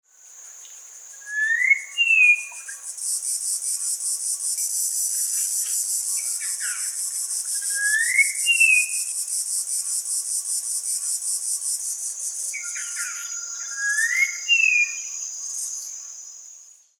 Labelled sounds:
Fire-crested Alethe (Alethe castanea)
- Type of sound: call
- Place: Kirimia, Semuliki National Park, Bundibugyo, Western Region, Uganda
- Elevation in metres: 700
- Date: 2015-03-07 14:22
- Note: One member of a mixed-species flock foraging near the ground. Habitat: primary evergreen forest